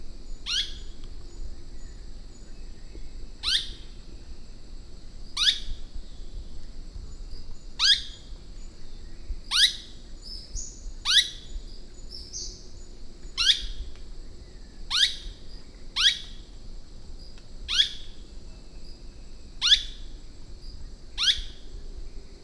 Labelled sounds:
Para Foliage-gleaner (Automolus paraensis)
- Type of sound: call
- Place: Tapirapé Aquirí National Forest, Brazil
- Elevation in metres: 220
- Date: 2021-08-13 06:30